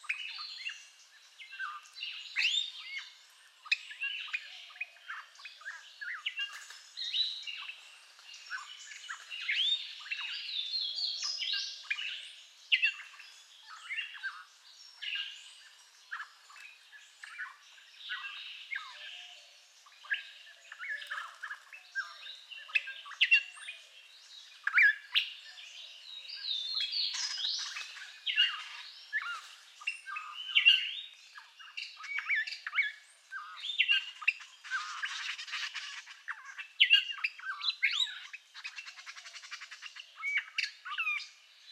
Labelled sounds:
Blue Mockingbird (Melanotis caerulescens)
- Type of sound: song